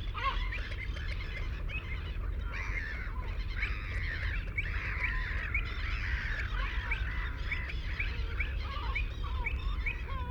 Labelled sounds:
Pied Avocet (Recurvirostra avosetta)